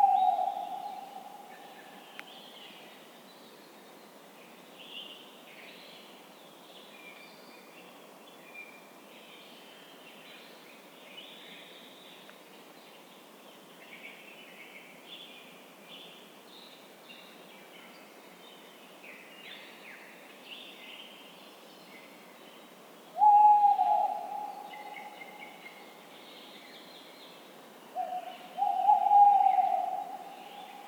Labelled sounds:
Tawny Owl (Strix aluco)
- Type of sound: song